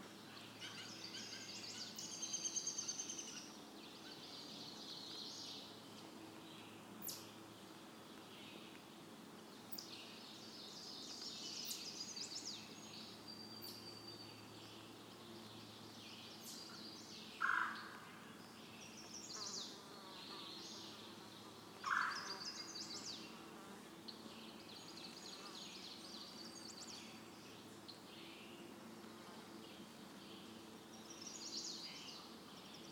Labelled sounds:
Red-bellied Woodpecker (Melanerpes carolinus)
- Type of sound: song